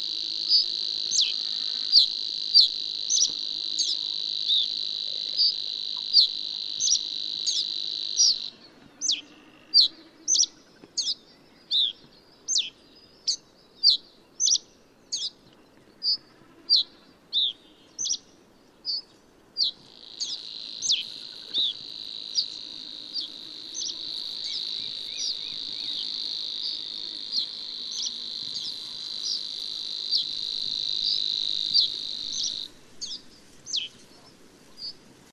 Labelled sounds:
Savi's Warbler (Locustella luscinioides)
- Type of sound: song